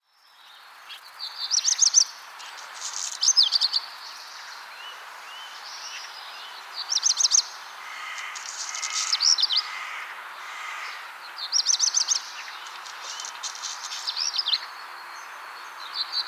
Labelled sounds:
Black Redstart (Phoenicurus ochruros)
- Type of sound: song
- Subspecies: gibraltariensis
- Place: Hägendorf, Olten, Solothurn, Switzerland
- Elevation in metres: 550
- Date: 2017-03-26 08:09